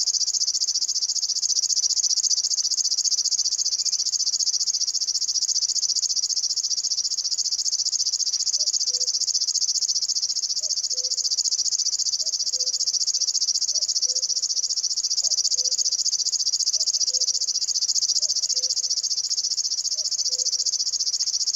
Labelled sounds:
River Warbler (Locustella fluviatilis)
- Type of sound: song